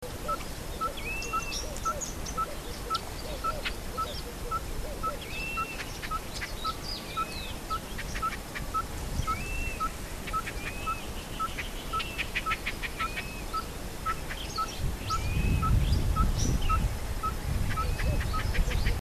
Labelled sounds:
Red-fronted Tinkerbird (Pogoniulus pusillus)
- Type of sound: song
- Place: Muska Lodge, Turmi, S. Omo, Ethiopia
- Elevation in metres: 921
- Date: 2010-02-12